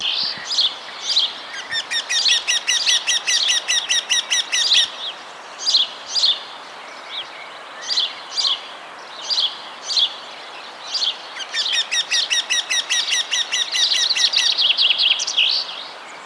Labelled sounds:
Eurasian Wryneck (Jynx torquilla)
- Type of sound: song
- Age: adult
- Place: Scuol, Bezirk Inn, Graubünden, Switzerland
- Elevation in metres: 1200
- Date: 2021-05-14 06:30
- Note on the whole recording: High-pass filter 1500Hz/6db